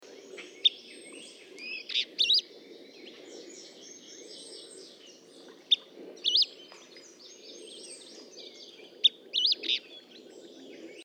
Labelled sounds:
Alder Flycatcher (Empidonax alnorum)
- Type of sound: call
- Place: Lake Cormorant, DeSoto County, Mississippi, United States
- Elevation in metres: 60
- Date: 2016-05-22 08:00